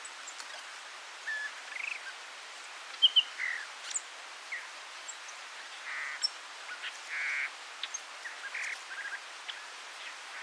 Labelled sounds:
Scrubtit (Acanthornis magna)
- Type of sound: song?